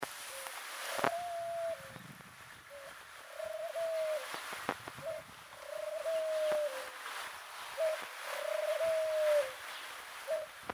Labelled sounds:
African Collared Dove (Streptopelia roseogrisea)
- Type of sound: song
- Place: Gmina Krzemieniewo (near Karchowo), leszczyński, Wielkopolskie, Poland
- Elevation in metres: 100
- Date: 2021-09-25 11:00